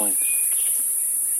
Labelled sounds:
Rwenzori Batis (Batis diops)
- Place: Rubanda (near Luhizha), Rubanda, Mkoa wa Magharibi, Uganda
- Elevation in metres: 2200
- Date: 2023-05-03 07:30